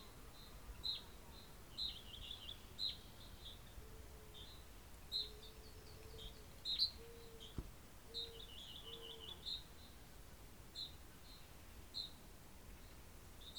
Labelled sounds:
Canyon Wren (Catherpes mexicanus)